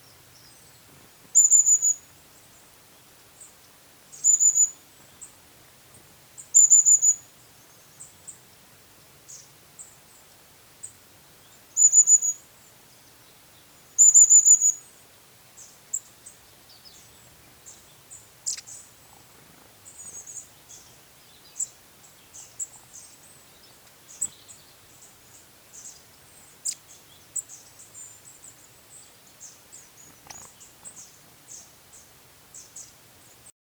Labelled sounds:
Long-tailed Tit (Aegithalos caudatus)
- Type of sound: call